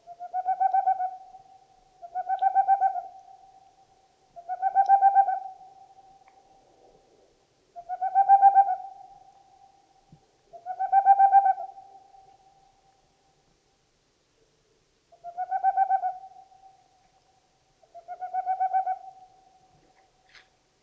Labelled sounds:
Boreal Owl (Aegolius funereus)
- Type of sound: song